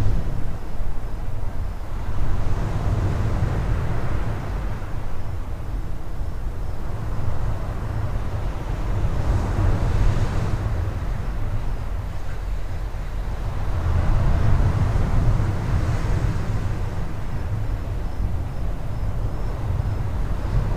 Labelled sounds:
White-rumped Swift (Apus caffer)